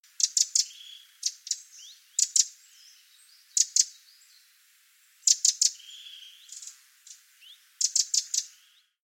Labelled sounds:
Eurasian Wren (Troglodytes troglodytes)
- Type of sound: call
- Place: Le Chenit, Jura-Nord vaudois District, Vaud, Switzerland
- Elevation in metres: 1400
- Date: 2014-09-05 10:00